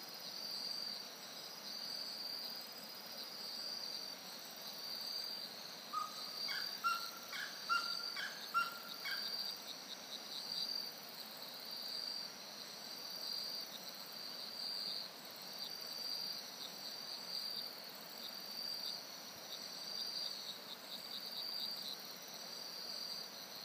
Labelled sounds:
Grey-cowled Wood Rail (Aramides cajaneus)
- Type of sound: song